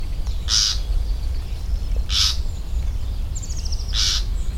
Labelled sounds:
Common Nightingale (Luscinia megarhynchos)
- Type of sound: alarm call, call, grating call
- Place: Arrondissement de Poitiers (near Liniers), Vienne, Nouvelle-Aquitaine, France
- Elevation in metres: 120
- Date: 2023-06-23 08:30